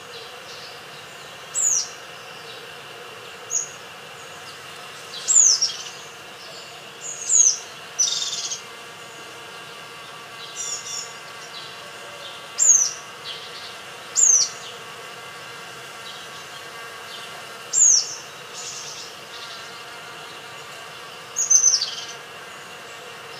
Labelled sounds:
European Crested Tit (Lophophanes cristatus)
- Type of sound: alarm call, call
- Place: Montpellier, Hérault, Occitanie, France
- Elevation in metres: 40
- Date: 2022-06-04 07:11